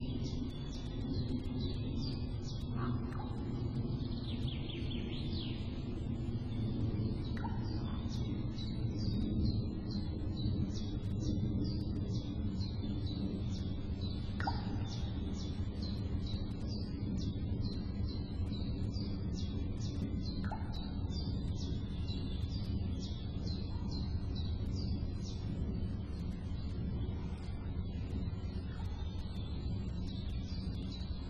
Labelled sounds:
Northern Raven (Corvus corax)
- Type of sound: call
- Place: Zahrádka, Plzeň-sever, Plzeňský kraj, Czech Republic
- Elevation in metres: 550
- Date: 2020-07-06 04:56